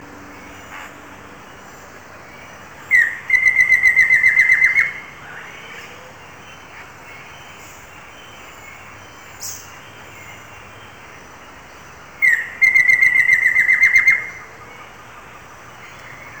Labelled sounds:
Mayan Antthrush (Formicarius moniliger)
- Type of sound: song
- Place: Palenque ruins, Chiapas, Mexico
- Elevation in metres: 50
- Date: 1998-11-21 07:00
- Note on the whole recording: ID certainty 100%. (Archiv. tape 70 side B track 20 seq. A)